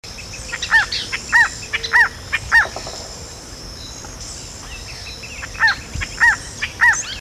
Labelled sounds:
Rio Branco Antbird (Cercomacra carbonaria)
- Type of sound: call
- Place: Margem direita do Rio Uraricuera, Roraima, Brasil, Brazil
- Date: 2003-02-14 8:30